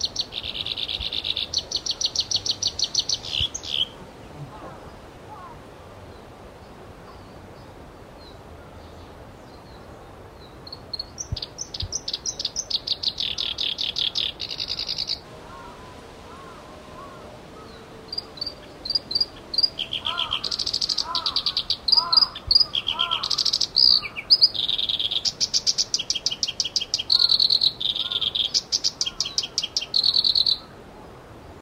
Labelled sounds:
Black-browed Reed Warbler (Acrocephalus bistrigiceps)
- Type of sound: song